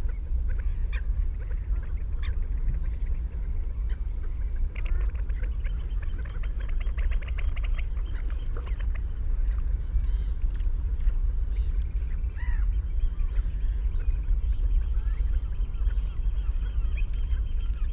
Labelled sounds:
Black-headed Gull (Chroicocephalus ridibundus)
- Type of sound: call